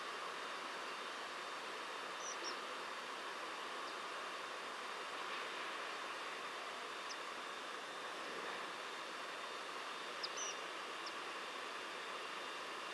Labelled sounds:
Tree Pipit (Anthus trivialis)
- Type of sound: nocturnal flight call
- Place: Casa Vilanova, Barcelona, Catalunya, Spain
- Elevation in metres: 20
- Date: 2021-04-07 01:23
- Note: Tree pipit and western yellow wagtail